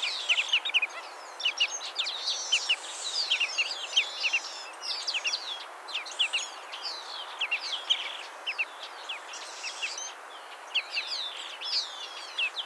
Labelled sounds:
Lesser Yellowlegs (Tringa flavipes)